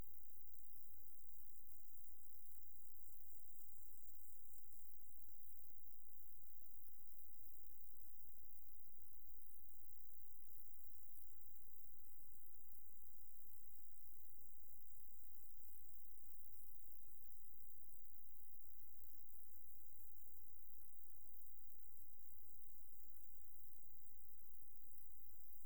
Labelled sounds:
Roesel’s Bush-cricket (Roeseliana roeselii)
- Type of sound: calling song
- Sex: male
- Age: adult
- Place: (Haut Garonne); Pic de l’Escalette above Boutx, 11-VIII-2020 - loc 2, France
- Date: 2020-08-11 11:03